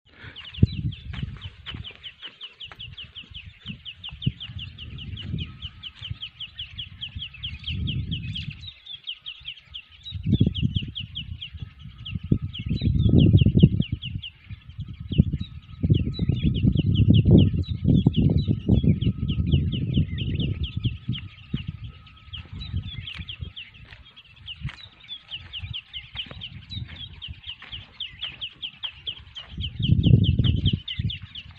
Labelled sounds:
Scarlet-chested Sunbird (Chalcomitra senegalensis)
- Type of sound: call
- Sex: female, male
- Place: Mandegee farm, oloitoktok, Kenya
- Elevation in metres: 1500
- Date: 2021-10-23 16:16
- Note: 3 females and two males ontop of a bush